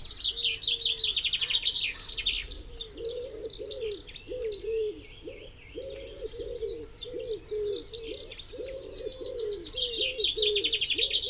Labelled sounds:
Common Chaffinch (Fringilla coelebs)
- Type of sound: song